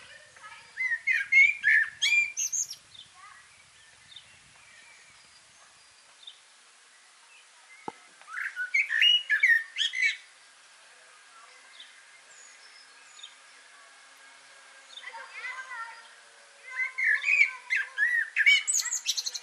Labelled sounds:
Common Blackbird (Turdus merula)
- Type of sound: song